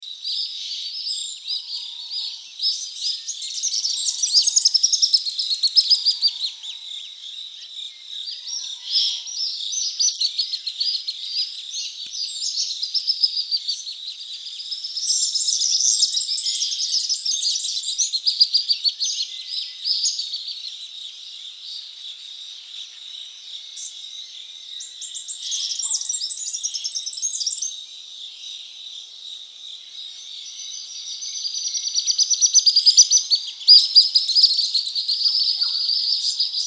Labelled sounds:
Alpine Swift (Tachymarptis melba)
- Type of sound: flight call
- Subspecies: africanus
- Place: Ebb & Flo area, Wilderness National Park, South Cape DC, Western Cape, South Africa
- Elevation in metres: 20
- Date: 2019-11-15 18:26